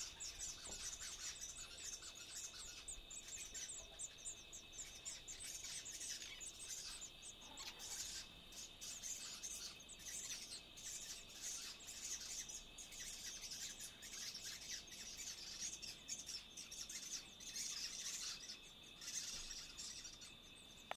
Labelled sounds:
Bornean Swiftlet (Collocalia dodgei)